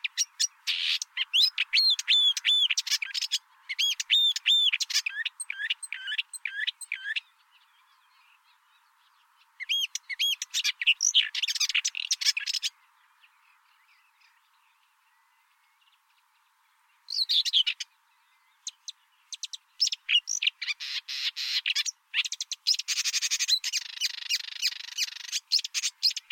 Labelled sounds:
Marsh Warbler (Acrocephalus palustris)
- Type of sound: song